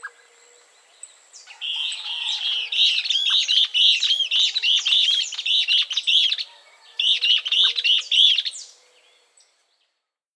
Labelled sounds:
Yellow-bellied Elaenia (Elaenia flavogaster)
- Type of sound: call
- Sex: female, male
- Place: Mana Dulce, Cundinamarca, Colombia
- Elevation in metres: 380
- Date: 2020-03-24 10:30